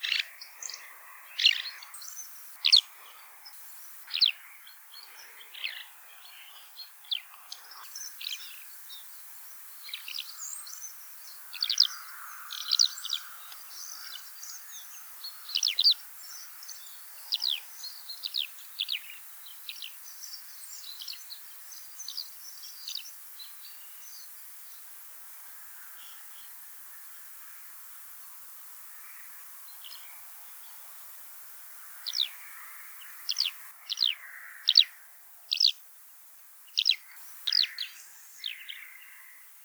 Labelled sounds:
Eurasian Skylark (Alauda arvensis)
- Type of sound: call, flight call
- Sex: female, male
- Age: adult
- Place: Hofstetten, Landsberg/Lech, Upper Bavaria, Bavaria, Germany
- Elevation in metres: 650
- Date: 2023-10-21 10:06
- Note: like every autumn, migrating Skylarks rest in this still relatively small-scale structured open field - in small, loose flocks. A lot of them only fly over, characteristically calling